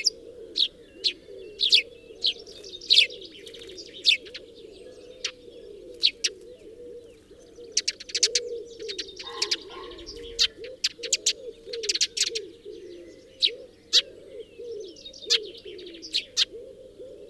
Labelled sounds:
Eurasian Tree Sparrow (Passer montanus)
- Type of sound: call